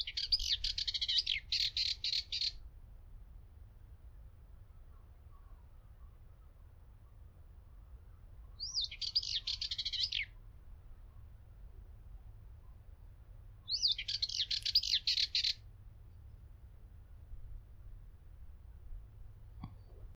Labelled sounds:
Sardinian Warbler (Curruca melanocephala)
- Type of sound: song